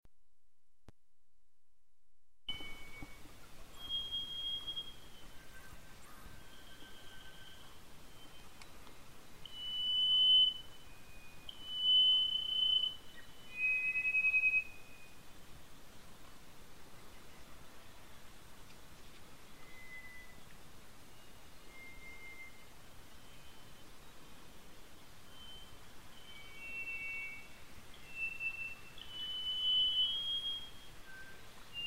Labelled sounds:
Rufous-throated Solitaire (Myadestes genibarbis)
- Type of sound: song
- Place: Baoruco NP, Dominican Republic
- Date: 2000-06-14 1:00